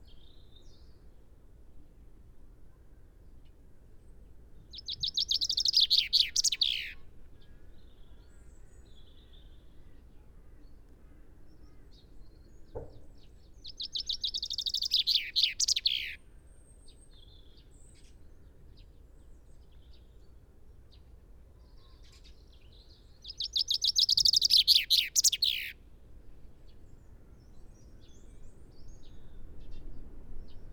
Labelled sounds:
Common Chaffinch (Fringilla coelebs)
- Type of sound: song